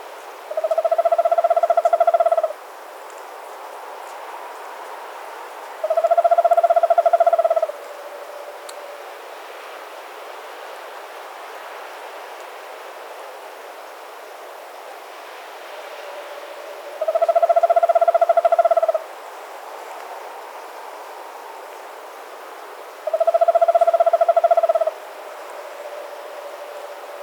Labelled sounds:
Eastern Screech Owl (Megascops asio)